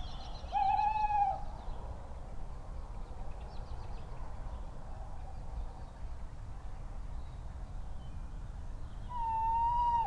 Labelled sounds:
Tawny Owl (Strix aluco)